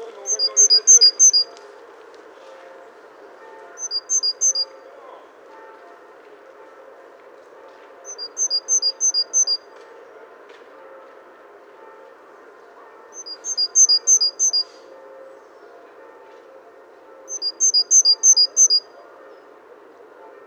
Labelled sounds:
Great Tit (Parus major)
- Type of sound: song